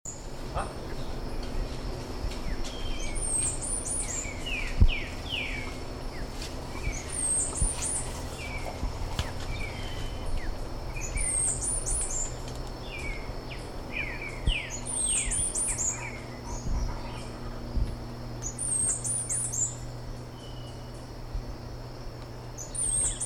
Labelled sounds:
Black-headed Brushfinch (Arremon atricapillus)
- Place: Estación La Pradera (parte alta), Colombia
- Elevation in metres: 1450
- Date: 2001-07-21